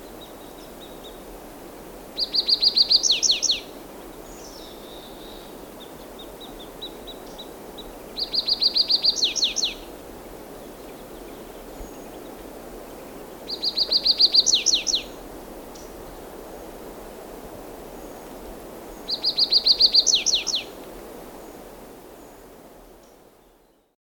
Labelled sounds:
Dark-eyed Junco (Junco hyemalis)
- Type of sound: song